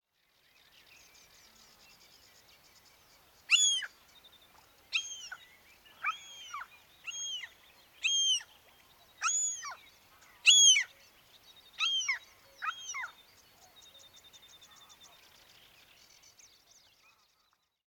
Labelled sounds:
Common Gull (Larus canus)
- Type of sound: call
- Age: adult
- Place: Skåraviken, Nyköping Municipality, Södermanlands län, Sweden
- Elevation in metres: 20
- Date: 2022-06-07
- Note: Grabado en un bosquete situado en un área abierta cerca de una gran laguna